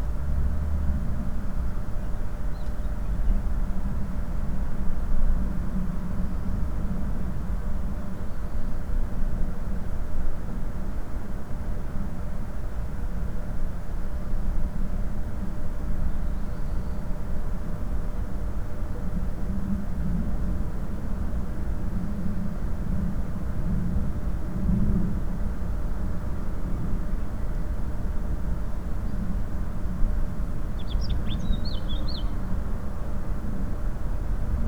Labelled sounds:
Eurasian Blackcap (Sylvia atricapilla)
- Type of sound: nocturnal flight call
- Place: Arrondissement de Meaux (near Mouroux), Seine-et-Marne, Île-de-France, France
- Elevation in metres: 110
- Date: 2024-04-11 05:29